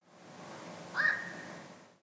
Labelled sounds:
Black-crowned Night Heron (Nycticorax nycticorax)
- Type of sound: nocturnal flight call
- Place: Cordes-sur-Ciel, Tarn, Occitanie, France
- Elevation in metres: 280
- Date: 2020-04-19 00:15